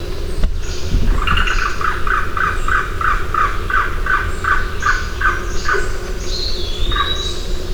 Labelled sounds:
Yellow-billed Cuckoo (Coccyzus americanus)
- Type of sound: call
- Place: Sagola Township (near Sagola), Dickinson County, Michigan, United States
- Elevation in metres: 440
- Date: 2022-07-05 08:00
- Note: Unmodified recording. Rattle call came loudly and suddenly from the forest next to the lake. White birch, other deciduous trees, mixed with a few spruce and balsam fir; dense growth and the birches were growing almost to the water's edge. Fog was lifting, sky was overcast with no blue showing. Temp. in low 60s. No boats seen or heard and no vehicles parked in the boat launch. Female Wood Duck with ducklings on the lake